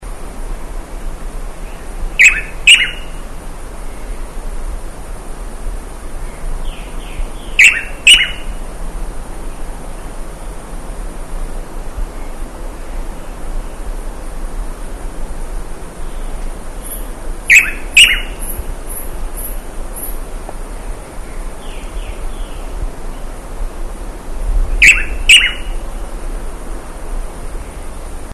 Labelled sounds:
Blue Manakin (Chiroxiphia caudata)
- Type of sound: call
- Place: Itatiaia National Park - Agulhas Negras road, Brazil
- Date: 1998-12-07 11:39